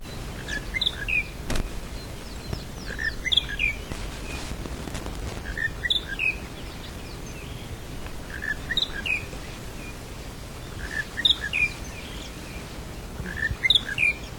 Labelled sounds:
Monotonous Lark (Mirafra passerina)
- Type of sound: song
- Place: Kruger National Park, Mopani, Limpopo, South Africa
- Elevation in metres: 400
- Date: 2010-02-04 12:10